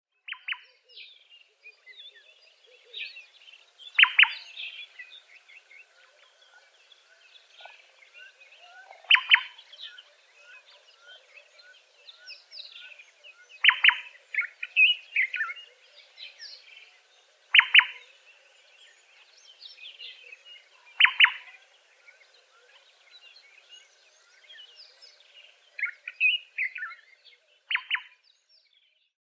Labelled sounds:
Crimson-breasted Shrike (Laniarius atrococcineus)
- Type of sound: call
- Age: adult
- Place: City of Matlosana (near Klerksdorp), Southern DC, North West, South Africa
- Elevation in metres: 1400
- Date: 2021-11-20 06:00
- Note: Calling from well developed acacia thornveld